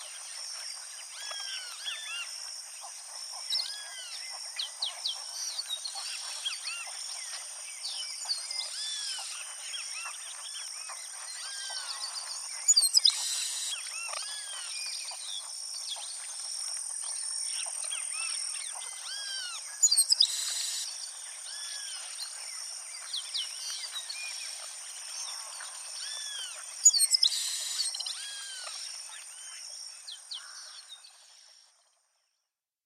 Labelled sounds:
Chestnut-capped Blackbird (Chrysomus ruficapillus)
- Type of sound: song